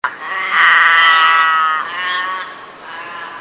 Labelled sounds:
Forest Raven (Corvus tasmanicus)
- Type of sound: call
- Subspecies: boreus
- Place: Bellbrook, Kempsey Shire Council, New South Wales, Australia
- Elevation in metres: 600
- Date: 2015-01-22 07:00